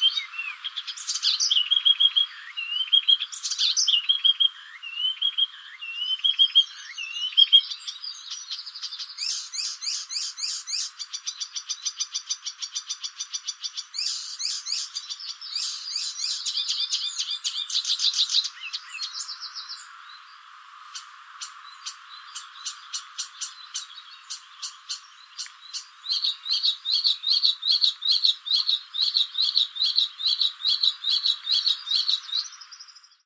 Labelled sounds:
Icterine Warbler (Hippolais icterina)
- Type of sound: song